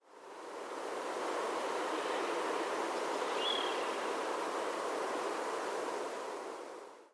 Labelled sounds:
Water Rail (Rallus aquaticus)
- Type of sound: nocturnal flight call
- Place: Stockholm, Stockholm Municipality, Stockholms län, Sweden
- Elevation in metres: 40
- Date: 2021-04-02 02:00